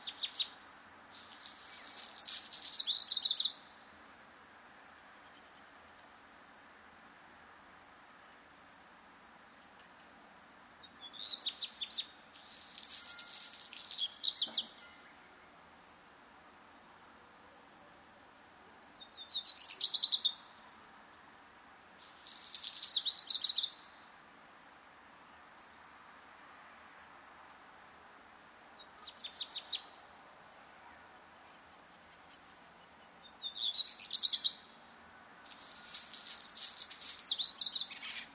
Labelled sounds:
Black Redstart (Phoenicurus ochruros)
- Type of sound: song